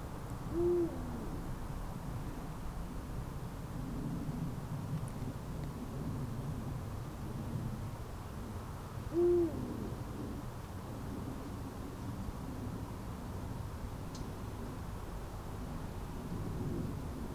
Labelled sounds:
Eurasian Eagle-Owl (Bubo bubo)
- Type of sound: song